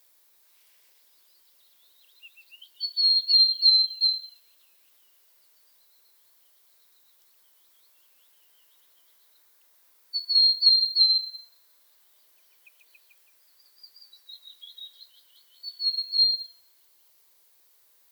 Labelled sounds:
Willow Tit (Poecile montanus)
- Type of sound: call